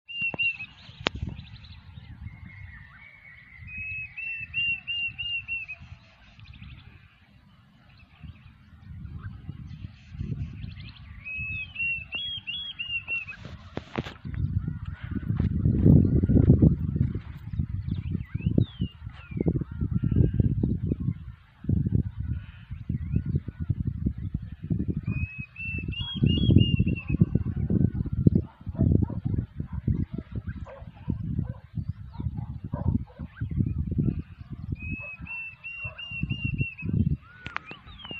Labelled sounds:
Diederik Cuckoo (Chrysococcyx caprius)
- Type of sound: song
- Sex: male
- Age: adult
- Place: Bandas area, Naivasha, Kenya
- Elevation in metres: 1900
- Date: 2021-08-13 08:43
- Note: bird on top of a yellow backed Acacia